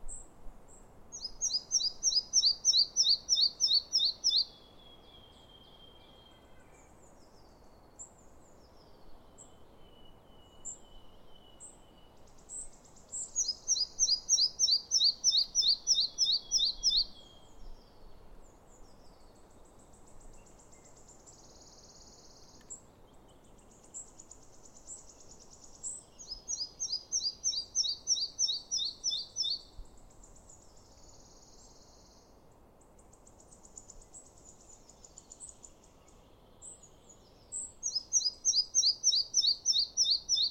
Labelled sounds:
Red-breasted Flycatcher (Ficedula parva)
- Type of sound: song
- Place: Mustavuori, Helsinki, Uusimaa, Finland
- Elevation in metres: 10
- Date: 2017-05-23 09:29
- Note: A monotonous singing type. Habitat: Mustavuori old forest with spruce, aspen, birch; nature reserve